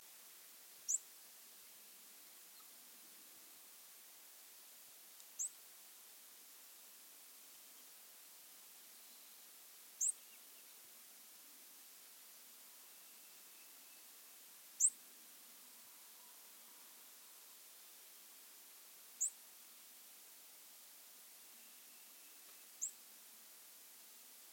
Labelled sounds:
White-crowned Sparrow (Zonotrichia leucophrys)
- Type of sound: call
- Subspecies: gambelii
- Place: Bill Williams River NWR, Arizona, United States
- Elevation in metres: 150
- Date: 2013-02-07 10:15
- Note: Calls from a small flock of perched birds